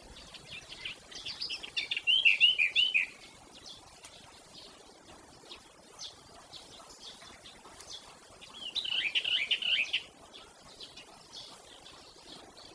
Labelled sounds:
Desert Whitethroat (Curruca minula)
- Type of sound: song